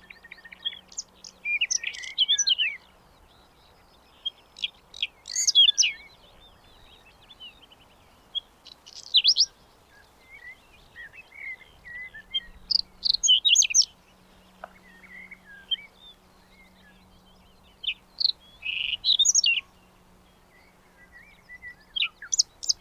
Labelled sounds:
Whinchat (Saxicola rubetra)
- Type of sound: song